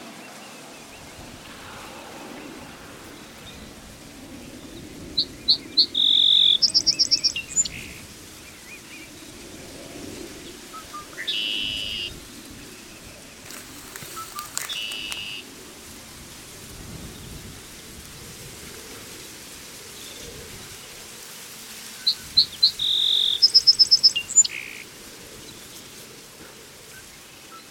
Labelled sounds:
Song Sparrow (Melospiza melodia)
- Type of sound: song